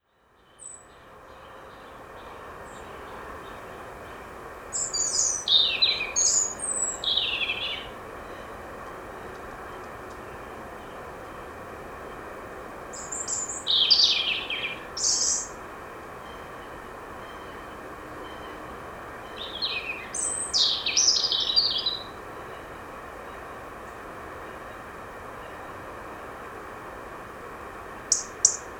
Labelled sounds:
European Robin (Erithacus rubecula)
- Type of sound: call, song
- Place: Bodegraven, Bodegraven-Reeuwijk, Zuid-Holland, Netherlands
- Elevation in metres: 0
- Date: 2022-10-29 7:18